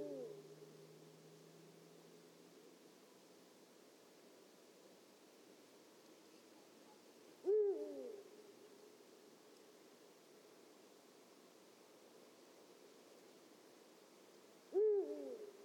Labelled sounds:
Eurasian Eagle-Owl (Bubo bubo)
- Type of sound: song